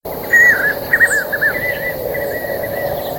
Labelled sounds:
Caatinga Puffbird (Nystalus maculatus)
- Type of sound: song
- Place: Alto Araguaia, Mato Grosso, Brazil
- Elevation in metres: 650
- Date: 2013-08-22 09:00